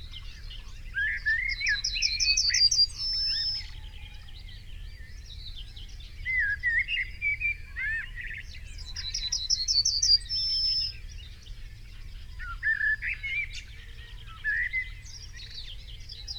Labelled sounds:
Yellowhammer (Emberiza citrinella)
- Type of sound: song